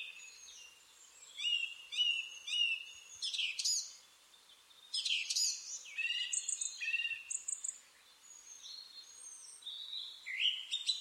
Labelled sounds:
Song Thrush (Turdus philomelos)
- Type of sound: song